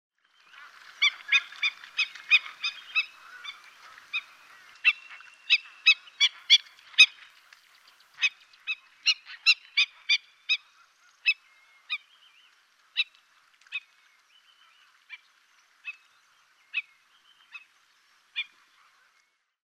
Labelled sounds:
Black-winged Stilt (Himantopus himantopus)
- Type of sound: call
- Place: Arusha National Park, Arusha, Tanzania
- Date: 2019-11-08 12:30